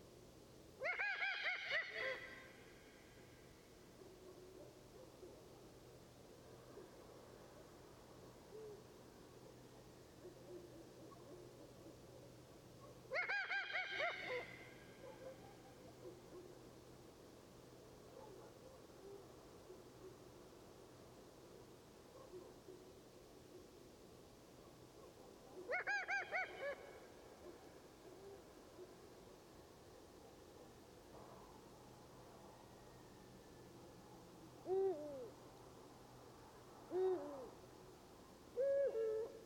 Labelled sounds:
Eurasian Eagle-Owl (Bubo bubo)